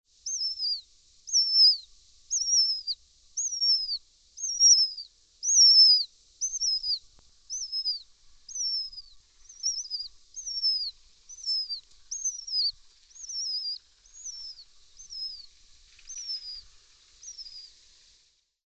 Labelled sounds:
Montagu's Harrier (Circus pygargus)
- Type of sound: begging call, flight call
- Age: juvenile
- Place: Gmina Łęczyca (near Łęczyca), łęczycki, województwo łódzkie, Poland
- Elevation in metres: 100
- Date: 2017-08-03 11:30
- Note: 1 fledgling